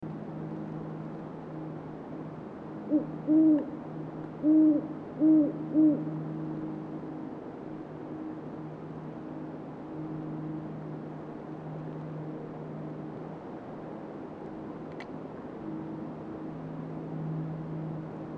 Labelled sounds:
Great Horned Owl (Bubo virginianus)
- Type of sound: call
- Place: San Luis Reservoir SRA--Basalt Campground, Merced County, California, United States
- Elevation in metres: 190
- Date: 2015-05-18 22:00